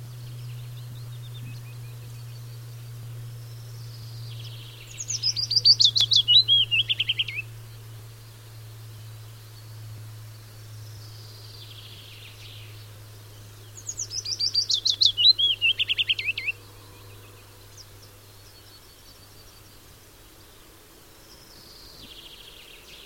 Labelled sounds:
Willow Warbler (Phylloscopus trochilus)
- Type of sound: song